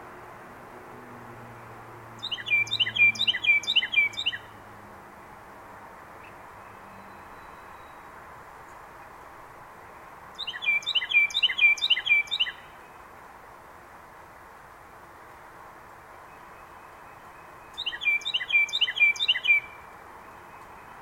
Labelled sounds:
Carolina Wren (Thryothorus ludovicianus)
- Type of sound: song